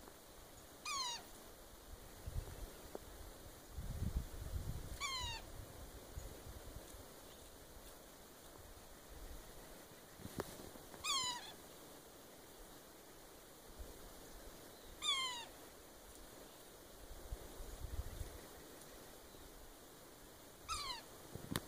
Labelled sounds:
Red-naped Sapsucker (Sphyrapicus nuchalis)
- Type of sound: call